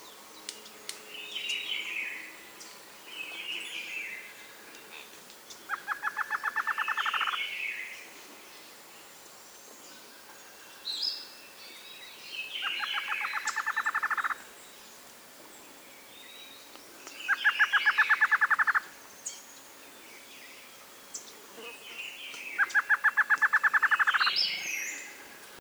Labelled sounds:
Planalto Slaty Antshrike (Thamnophilus pelzelni)
- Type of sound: song